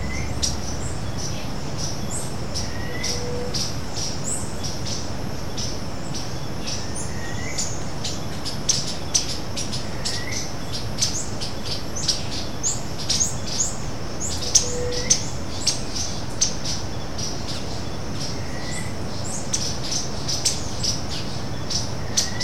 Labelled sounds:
Dusky-faced Tanager (Mitrospingus cassinii)
- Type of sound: call